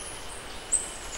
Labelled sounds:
Handsome Fruiteater (Pipreola formosa)
- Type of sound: call
- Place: Sierra de Aroa, Yaracuy, Venezuela
- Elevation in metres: 1400
- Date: 2003-07-24 09:30
- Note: ID certainty 100%. (Archiv. tape 172 side A track 23 seq. A)